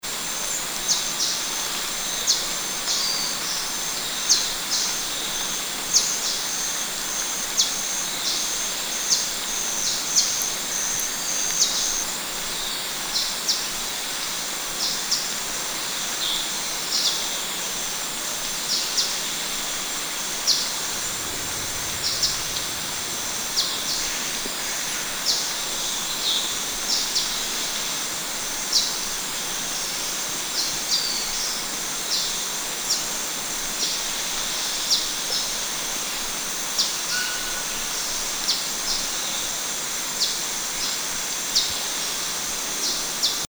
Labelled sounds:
Green Honeycreeper (Chlorophanes spiza)
- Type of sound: chamado
- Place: Acampamento do IFT - M1, Paragominas-PA, Pará, Brazil
- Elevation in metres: 159
- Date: 2017-04-10 16:35
- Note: remarks:Glaucidium; habitat:Amazônia - Centro Belém; recorder:Sony PCM-M10; microphone:Sennheiser ME-066; volume setting:7.; weather:Nublado